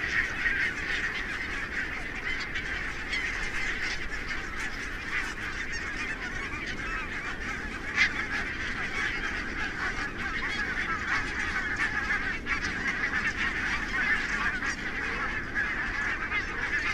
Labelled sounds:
Barnacle Goose (Branta leucopsis)